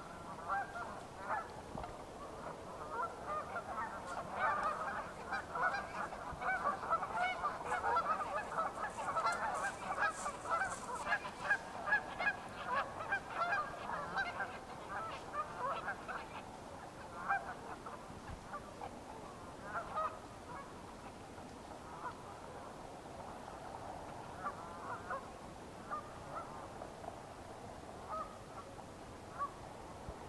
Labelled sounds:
Canada Goose (Branta canadensis)
- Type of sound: call